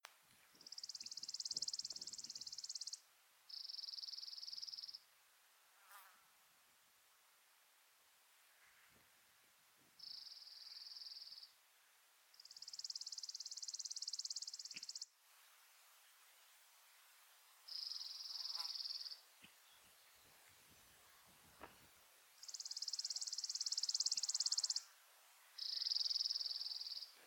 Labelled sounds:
Chipping Sparrow (Spizella passerina)
- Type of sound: song
- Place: Mt Pinos, Ventura County, California, United States
- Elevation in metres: 2700
- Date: 2017-05-19 10:00